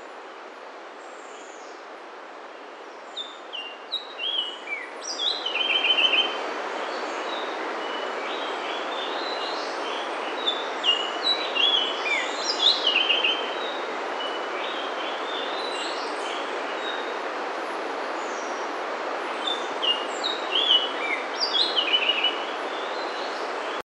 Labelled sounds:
Black-thighed Grosbeak (Pheucticus tibialis)
- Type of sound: song